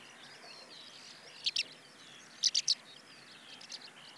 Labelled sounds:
Greater Short-toed Lark (Calandrella brachydactyla)
- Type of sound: call
- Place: Bessaparski Hills, Pazardzhik, Bulgaria
- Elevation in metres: 290
- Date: 2022-05-05 08:26